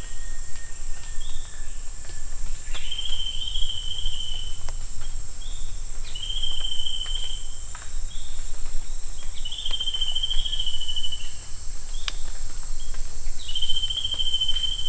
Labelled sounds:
Trilling Gnatwren (Ramphocaenus melanurus)
- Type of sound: song